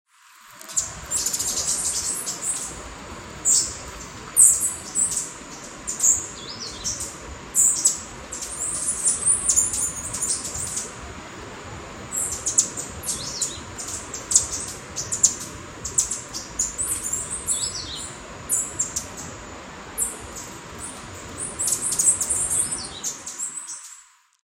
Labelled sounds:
Tawny-crested Tanager (Tachyphonus delatrii)
- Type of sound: call
- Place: Changuinola, Limón, Costa Rica
- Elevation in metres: 10
- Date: 2022-02-13 15:30